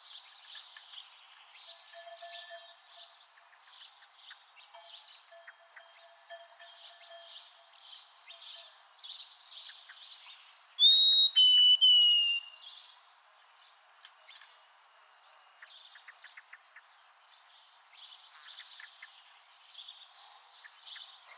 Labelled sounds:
White-throated Sparrow (Zonotrichia albicollis)
- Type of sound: song